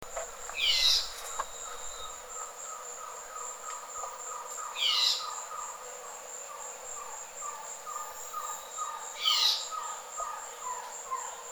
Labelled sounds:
Chivi Vireo (Vireo chivi)
- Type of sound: call
- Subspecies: chivi
- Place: Sucupira - Santa Cruz Cabrália, Bahia, Brazil
- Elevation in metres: 80
- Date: 2017-05-09 07:00
- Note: FCF2119 - Fonoteca Casa da Floresta